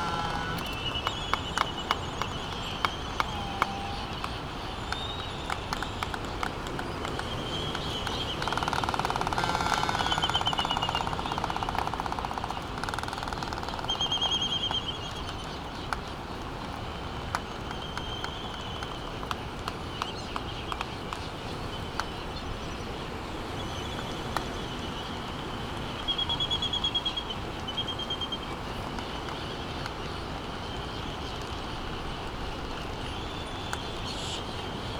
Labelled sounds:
Laysan Albatross (Phoebastria immutabilis)
- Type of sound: display